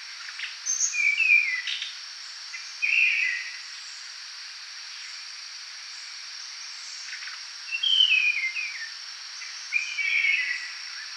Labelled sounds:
Mangrove Blue Flycatcher (Cyornis rufigastra)